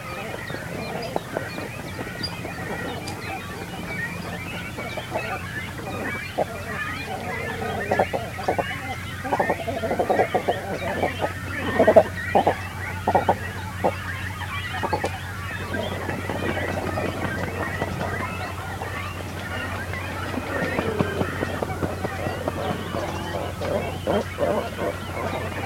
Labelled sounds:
Great Cormorant (Phalacrocorax carbo)